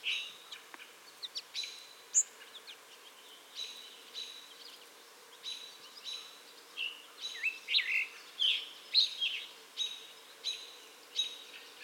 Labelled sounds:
Scarlet Tanager (Piranga olivacea)